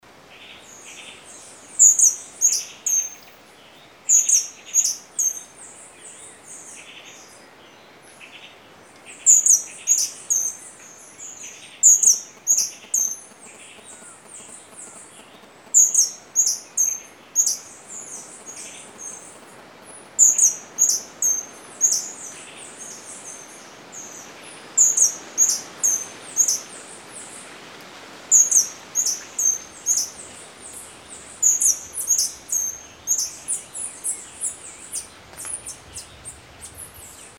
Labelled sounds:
Rufous-tailed Hummingbird (Amazilia tzacatl)
- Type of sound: song
- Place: Altos del Torreón, Altos de Cerro Azul, Panama
- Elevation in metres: 800
- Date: 2013-02-23 06:30
- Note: Repeated over and over. Two individuals calling, one in foreground, one in background